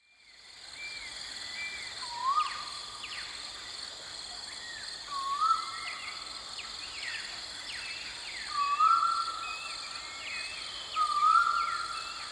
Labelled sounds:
Pacific Koel (Eudynamys orientalis)
- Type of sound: song
- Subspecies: cyanocephalus
- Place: Buccarumbi, New South Wales, Australia
- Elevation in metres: 240
- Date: 2015-12-09 05:00